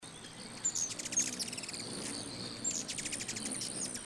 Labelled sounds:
Black-chinned Hummingbird (Archilochus alexandri)
- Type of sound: call
- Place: Portal, Arizona, United States
- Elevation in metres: 1400
- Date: 2011-07-20 09:48